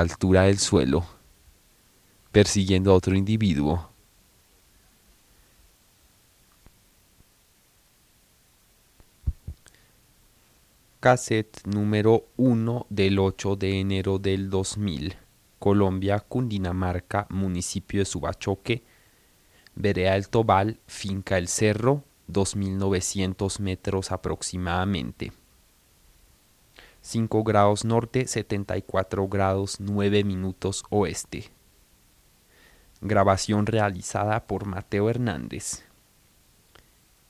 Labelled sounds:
Black-crested Warbler (Myiothlypis nigrocristata)
- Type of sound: song